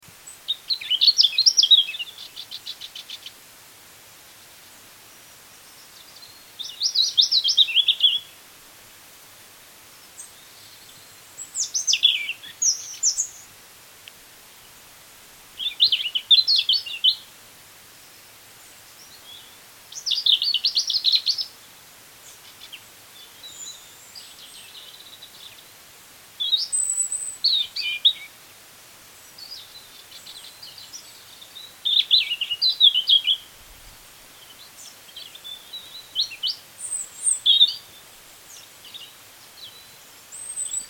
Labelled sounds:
European Robin (Erithacus rubecula)
- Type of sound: song
- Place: Dol, Hvar, Croatia
- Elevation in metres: 150
- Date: 2010-10-23 07:30